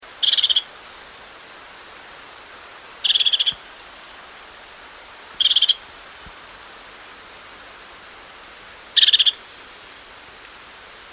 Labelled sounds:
African Blue Tit (Cyanistes teneriffae)
- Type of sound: call
- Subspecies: teneriffae
- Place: Teide NP, Tenerife, Spain
- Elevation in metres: 2100
- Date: 2016-07-30